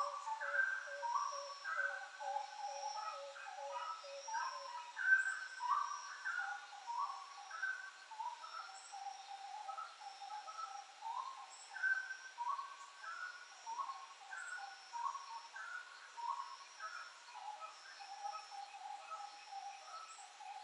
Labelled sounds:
Grey-cowled Wood Rail (Aramides cajaneus)
- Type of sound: song